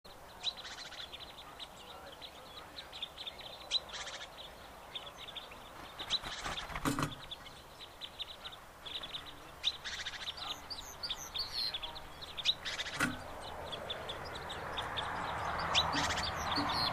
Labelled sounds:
Great Tit (Parus major)
- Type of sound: alarm call, call
- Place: refugio de la serpiente, estepa, Sevilla, Andalucía, Spain
- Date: 2015-01-10
- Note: In a bird feeder. Mountains wiht forest of Pinus Alepensis. En un comedero de pájaros. montañas con bosque de pinus Alepensis